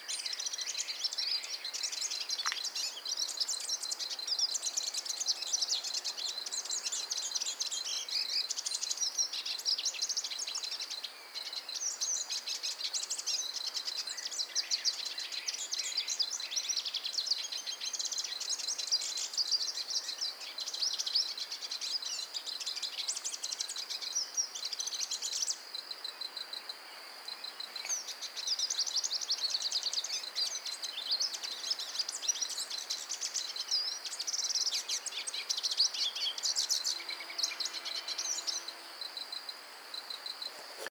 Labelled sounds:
Olivaceous Siskin (Spinus olivaceus)
- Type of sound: song